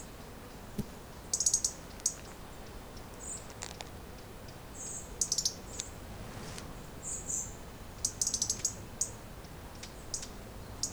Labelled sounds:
European Robin (Erithacus rubecula)
- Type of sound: call